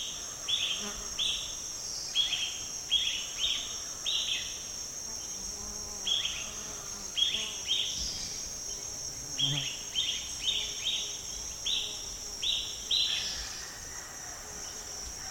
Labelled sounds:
Yellow-throated Flycatcher (Conopias parvus)